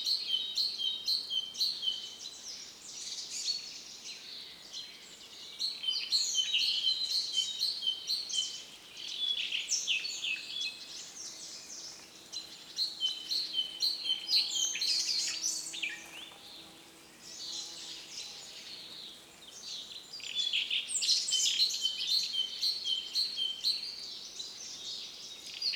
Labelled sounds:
Great Tit (Parus major)
- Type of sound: song